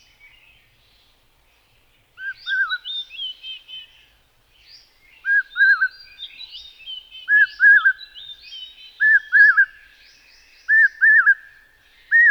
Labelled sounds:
Large Hawk-Cuckoo (Hierococcyx sparverioides)
- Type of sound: song